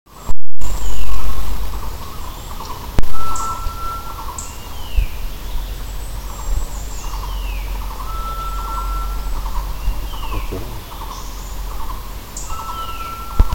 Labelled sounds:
Hill Partridge (Arborophila torqueola)
- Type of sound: song
- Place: latpanchar, Darjeeling, West Bengal, India
- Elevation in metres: 1700
- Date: 2020-03-05 08:00
- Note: Recorded in the montane forest of Latpanchar